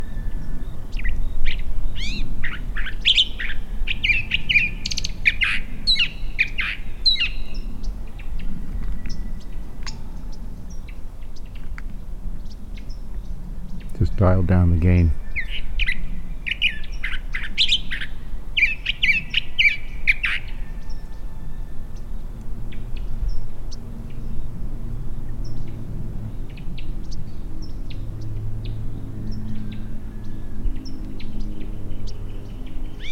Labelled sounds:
California Thrasher (Toxostoma redivivum)
- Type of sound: song
- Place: Rubio Canyon, Altadena, San Gabriel Mountains, Los Angeles County, California, United States
- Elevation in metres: 550
- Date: 2018-12-01 09:34
- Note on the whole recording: Recorded at a range of about 8 meters in chaparral that was in direct sunlight. Junglefowl, my voice, and a plane are also audible. Equipment: Sony PCM-M10 recorder and a Sennheiser ME67 microphone. Edits: trimmed